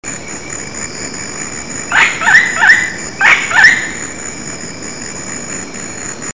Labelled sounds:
Orange-winged Amazon (Amazona amazonica)
- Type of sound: song
- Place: Madre Selva II, Rio Orosa, Loreto, Peru
- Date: 1996-08-16